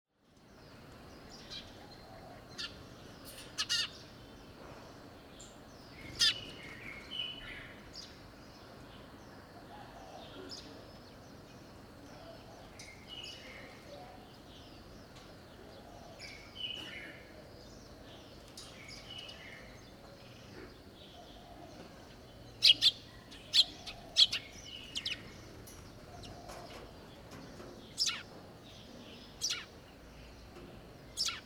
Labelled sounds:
Eurasian Tree Sparrow (Passer montanus)
- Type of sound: call
- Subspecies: saturatus
- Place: Tianlin Community, Shanghai, China
- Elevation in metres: 10
- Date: 2020-10-11 07:00